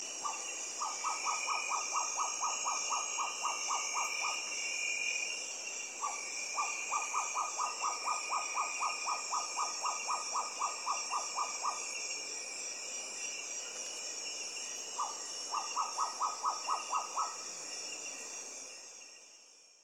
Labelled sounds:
Bates's Nightjar (Caprimulgus batesi)
- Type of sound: song
- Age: adult
- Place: Mikongo, Lope, Ogooué-Ivindo, Gabon
- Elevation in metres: 420
- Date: 2024-02-10 18:50
- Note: Song before flying off. Had apparently spent the day hidden inside the vegetation on the roof of a ruined building